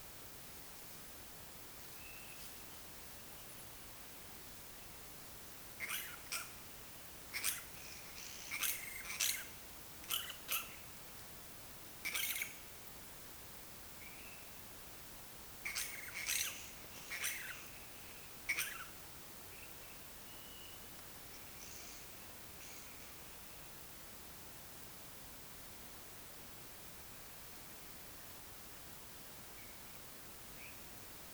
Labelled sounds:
Gray-headed Flying Fox (Pteropus poliocephalus)
- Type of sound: social call